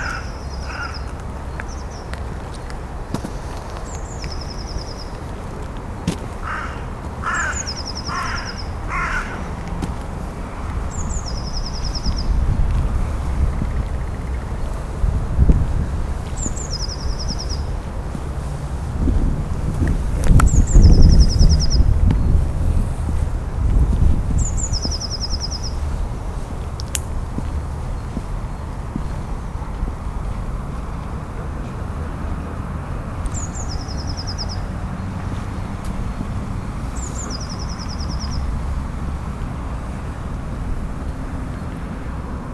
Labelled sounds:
Eurasian Blue Tit (Cyanistes caeruleus)
- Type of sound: song